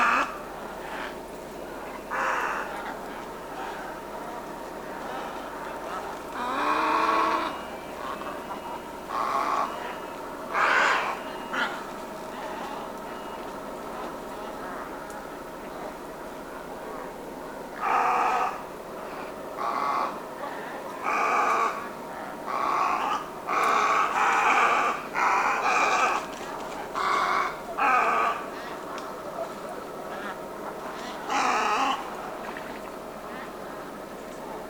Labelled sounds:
Little Egret (Egretta garzetta)